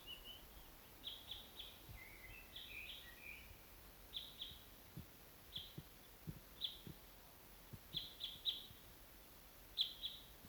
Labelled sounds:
Parrot Crossbill (Loxia pytyopsittacus)
- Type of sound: call
- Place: Nordvik, Bergen, Vestland, Norway
- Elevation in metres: 50
- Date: 2020-05-07 17:35